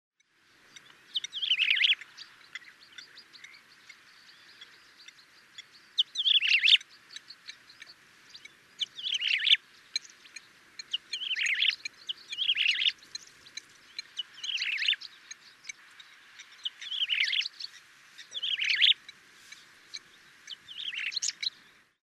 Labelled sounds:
Levaillant's Cisticola (Cisticola tinniens)
- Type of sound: song
- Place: Chelmsford Nature Reserve, Kwazulu-Natal, South Africa
- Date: 2014-10-26 09:00